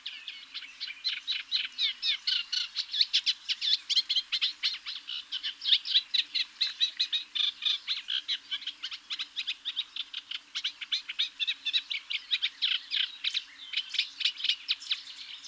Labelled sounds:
Eurasian Reed Warbler (Acrocephalus scirpaceus)
- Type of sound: song
- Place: Frossay, Loire-Atlantique, Pays de la Loire, France
- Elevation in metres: 0
- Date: 2017-06-04 07:58